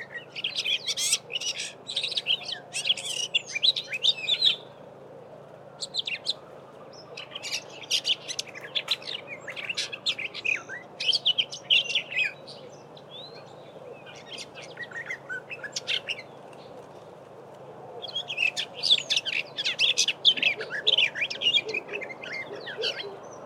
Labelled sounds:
Garden Warbler (Sylvia borin)
- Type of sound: song